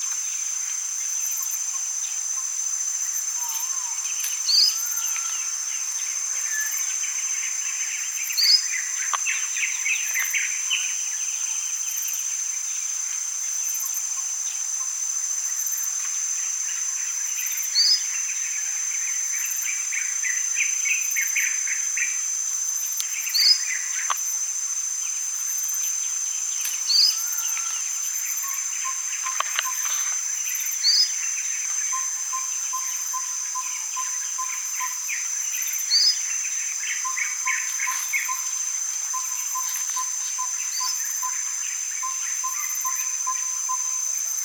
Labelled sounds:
Rwenzori Batis (Batis diops)
- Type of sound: call
- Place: School Trail, Ruhija, Bwindi Impenetrable Forest, Uganda
- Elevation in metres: 2300
- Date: 2018-08-09 17:30